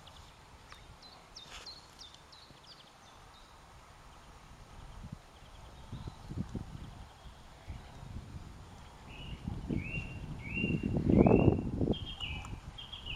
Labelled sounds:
Song Thrush (Turdus philomelos)
- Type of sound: song